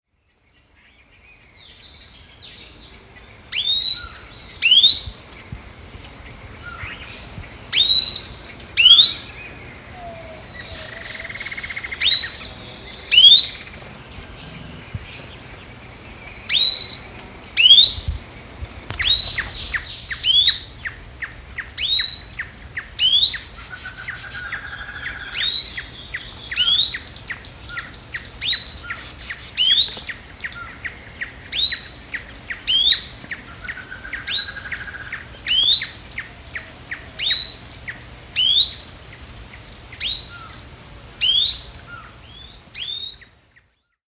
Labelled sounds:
Ochre-cheeked Spinetail (Synallaxis scutata)
- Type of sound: song
- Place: Peruacu, Minas Gerais, Brazil
- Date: 2002-02-09 10:00